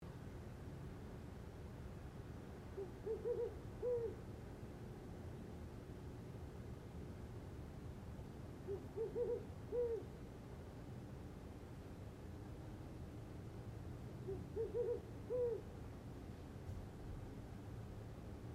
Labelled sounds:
Great Horned Owl (Bubo virginianus)
- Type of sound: call, hoots and call
- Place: Salt Lake City, Salt Lake County, Utah, United States
- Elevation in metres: 1300
- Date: 2018-10-16 00:06